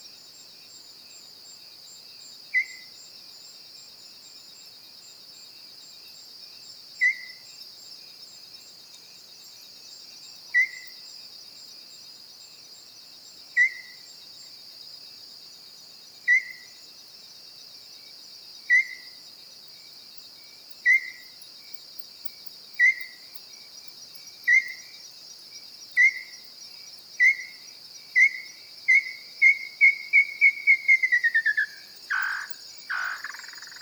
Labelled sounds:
Small-billed Tinamou (Crypturellus parvirostris)
- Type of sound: song
- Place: Inajá, State of Paraná, Brazil
- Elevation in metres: 280
- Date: 2021-05-26 18:30